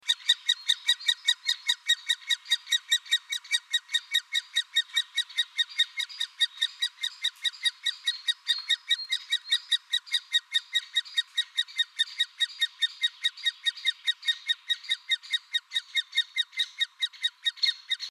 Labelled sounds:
Great Spotted Woodpecker (Dendrocopos major)
- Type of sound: call
- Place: Zielonka Forest Landscape Park (near Zielonka), Wielkopolskie Voivodeship, Poland
- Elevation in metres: 110
- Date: 2012-05-29 11:00
- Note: nestling calling, parents alarmed in background